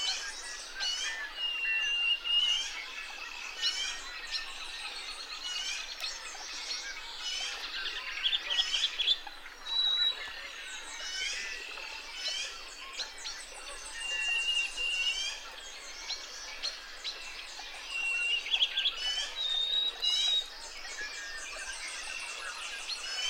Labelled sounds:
Harris's Sparrow (Zonotrichia querula)